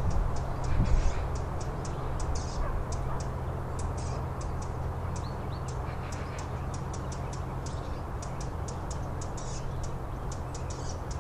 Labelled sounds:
Eurasian Blackcap (Sylvia atricapilla)
- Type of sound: call